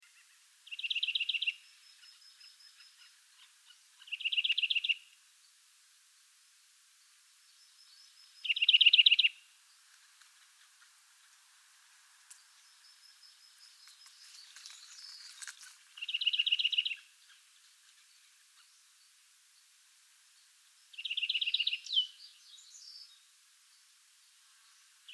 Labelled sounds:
Olive Warbler (Peucedramus taeniatus)
- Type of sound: call, song
- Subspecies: arizonae
- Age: adult
- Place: Clark Peak area, Pinaleño Mountains, Graham County, Arizona, United States
- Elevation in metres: 2700
- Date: 2020-06-11 05:54
- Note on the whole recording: not seen; presumably the same bird recorded earlier (dawn song)